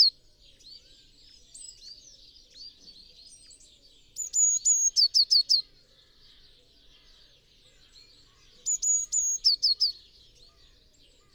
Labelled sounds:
Eurasian Blue Tit (Cyanistes caeruleus)